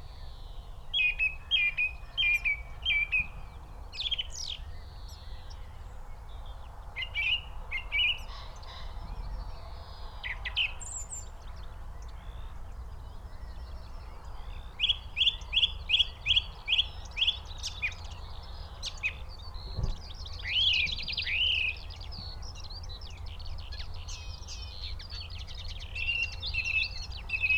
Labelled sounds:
Song Thrush (Turdus philomelos)
- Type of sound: song